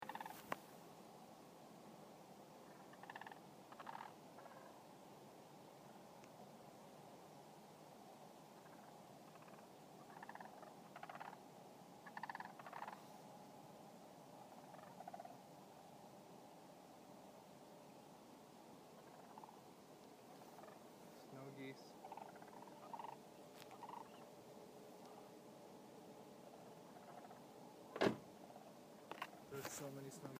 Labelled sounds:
Sandhill Crane (Antigone canadensis)
- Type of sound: call
- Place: Brawley, Imperial County, California, United States
- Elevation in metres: -60
- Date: 2015-12-15 19:30
- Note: Me and a group of friends were trying to finish our bird-watching day at the Salton Sea on a good note by finding this bird. We had surveyed the nearby fields earlier that day for the Christmas Bird Count, but we never saw the Cranes. This was our last chance to find the birds, and when we got a tip from someone working at the Sonny Bonno Wildlife Refuge Center, we took the chance, and got results